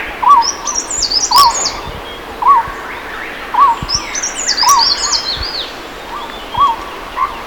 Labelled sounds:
Golden-throated Barbet (Psilopogon franklinii)
- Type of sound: song
- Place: Pulchowki Mountain, Kathmandu, Nepal
- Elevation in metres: 1500
- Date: 1999-03-09